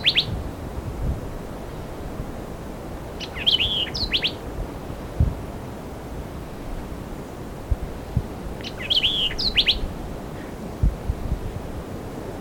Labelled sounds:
White-eyed Vireo (Vireo griseus)
- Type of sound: song